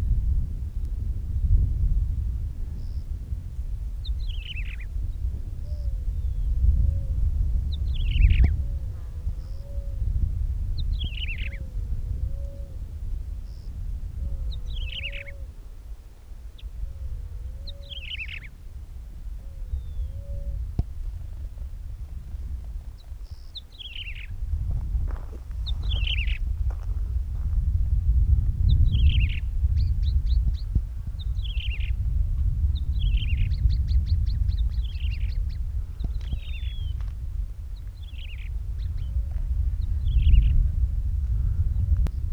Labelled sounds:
Levaillant's Cisticola (Cisticola tinniens)
- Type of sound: call